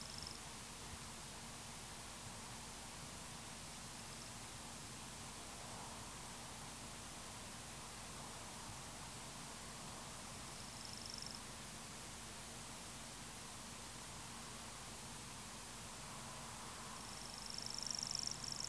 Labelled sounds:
Common Grasshopper Warbler (Locustella naevia)
- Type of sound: song